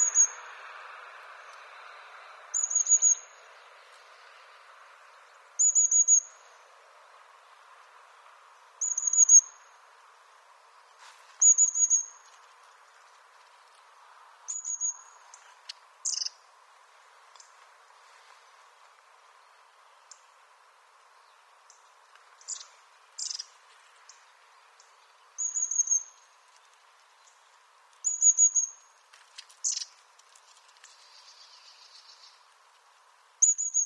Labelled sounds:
Long-tailed Tit (Aegithalos caudatus)
- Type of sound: call